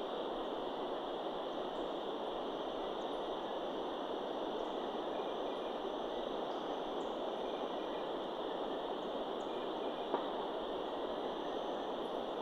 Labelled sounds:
Usambara Eagle-Owl (Bubo vosseleri)
- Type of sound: song